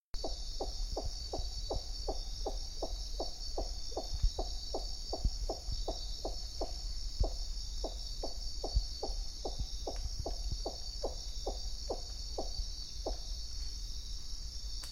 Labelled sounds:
Sumba Boobook (Ninox rudolfi)
- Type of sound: call, flight call
- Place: Km 70, Lewa-Waikabubak Hwy, Sumba, Indonesia
- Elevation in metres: 500
- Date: 2014-07-23 18:23